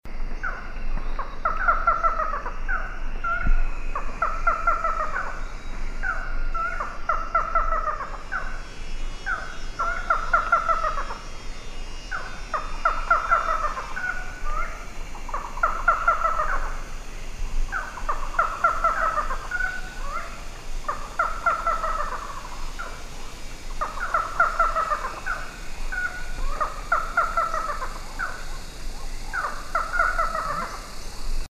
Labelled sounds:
Cryptic Forest Falcon (Micrastur mintoni)
- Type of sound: song
- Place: Garimpinho, Araguaína, TO, Brazil
- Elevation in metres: 190
- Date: 2013-12-03 06:00